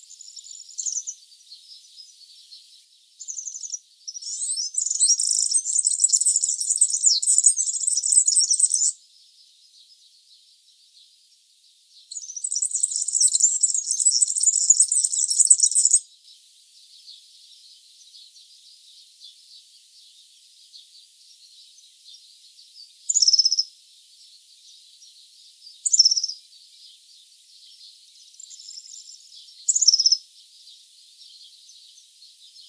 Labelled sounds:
European Serin (Serinus serinus)